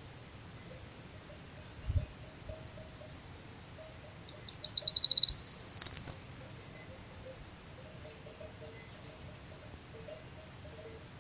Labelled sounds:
Corn Bunting (Emberiza calandra)
- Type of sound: song